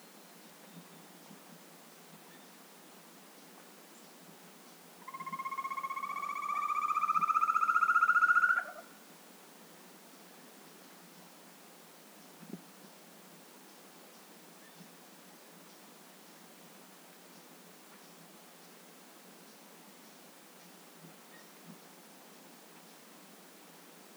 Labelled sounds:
Rufous-tailed Antthrush (Chamaeza ruficauda)
- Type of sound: song